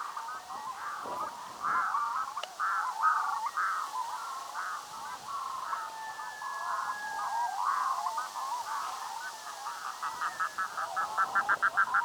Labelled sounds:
Red-throated Loon (Gavia stellata)